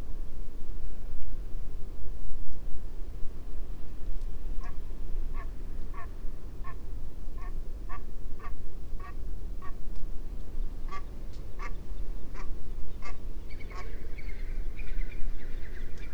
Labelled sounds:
Barnacle Goose (Branta leucopsis)
- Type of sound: flight call
- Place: Inishbofin, Galway, Ireland
- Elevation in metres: 10
- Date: 2023-10-09 21:30